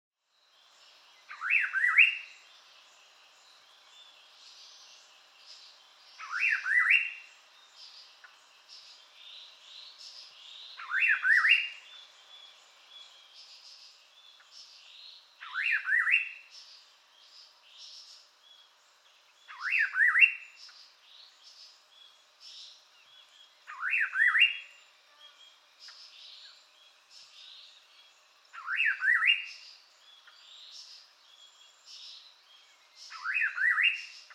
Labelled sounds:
Malayan Laughingthrush (Trochalopteron peninsulae)
- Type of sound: song
- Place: Old road area. Fraser's Hill (Bukit Fraser), Pahang, Malaysia
- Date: 2014-05-25 17:30